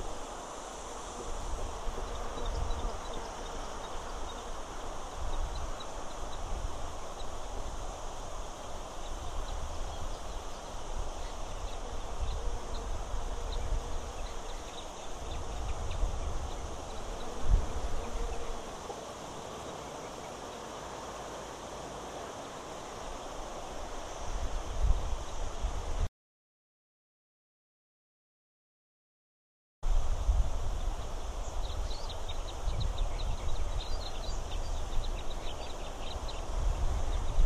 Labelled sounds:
Red Crossbill (Loxia curvirostra)